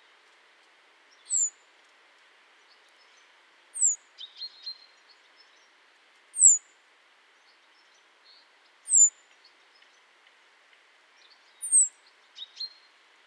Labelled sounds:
Cirl Bunting (Emberiza cirlus)